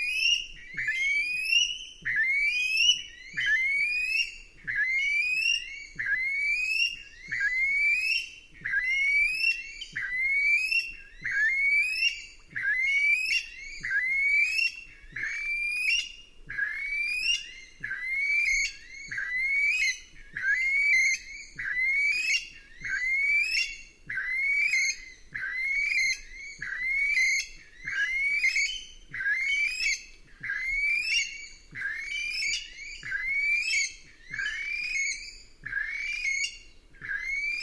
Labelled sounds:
White-throated Rail (Dryolimnas cuvieri)
- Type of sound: song